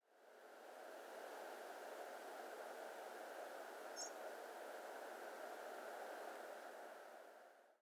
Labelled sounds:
Spotted Flycatcher (Muscicapa striata)
- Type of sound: nocturnal flight call
- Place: Tychy Filaretów (near Tychy), Tychy, śląskie, Poland
- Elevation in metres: 260
- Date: 2022-09-06 22:22